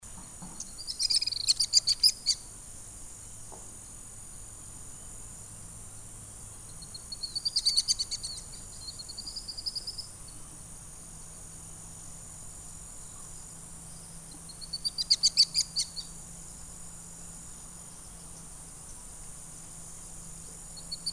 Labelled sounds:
House Swift (Apus nipalensis)
- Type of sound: call
- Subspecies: subfurcatus
- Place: Bukit Fraser, border of Pahang and Selangor, Malaysia
- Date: 2010-06-08 9:15
- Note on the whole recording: Several birds around a house on the hill (The Lodge) near the end of the Bishop's Trail. They were flying on and off and some were sitting underneath the roof (nesting?)